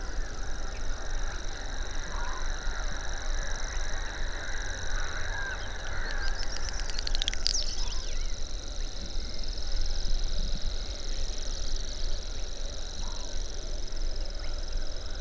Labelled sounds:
Great Snipe (Gallinago media)
- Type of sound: song
- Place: Tierp Municipality, Uppsala län, Sweden
- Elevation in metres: 0
- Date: 2019-05-14 22:00